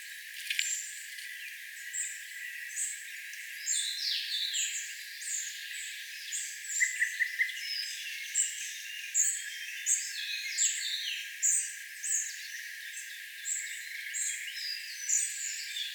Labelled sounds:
Collared Flycatcher (Ficedula albicollis)